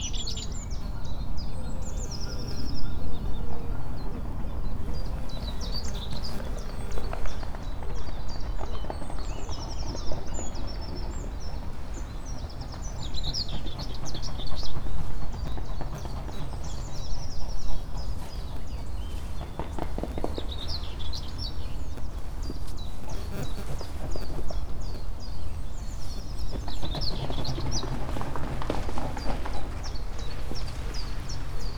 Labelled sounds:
Mute Swan (Cygnus olor)
- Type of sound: Wing sounds of two birds chasing each other
- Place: Eijsden, Eijsden-Margraten, Limburg, Netherlands
- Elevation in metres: 50
- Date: 2023-04-19 09:30